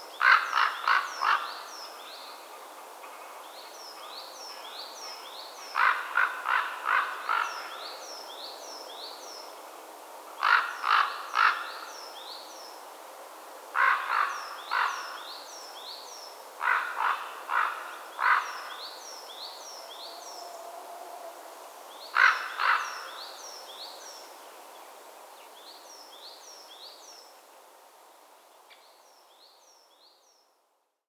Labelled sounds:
Northern Raven (Corvus corax)
- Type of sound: call